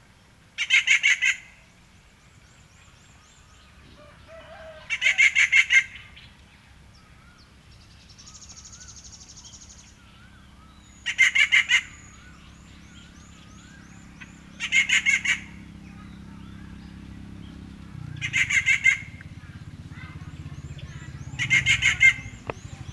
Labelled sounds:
Rufous Treepie (Dendrocitta vagabunda)
- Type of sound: call
- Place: Kaeng Krachan. Nana Resort and adjacent farmland, Thailand
- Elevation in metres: 60
- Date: 2023-02-13 10:03